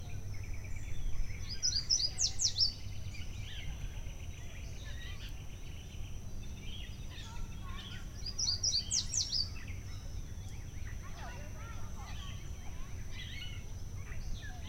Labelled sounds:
American Yellow Warbler (Setophaga aestiva)
- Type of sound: song
- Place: Marsh Creek State Park, Chester, Pennsylvania, United States
- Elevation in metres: 120
- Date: 2013-07-07 09:30
- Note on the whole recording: Habitat: Willows and small trees, secondary growth at the edge of mature forest surrounding a large reservoir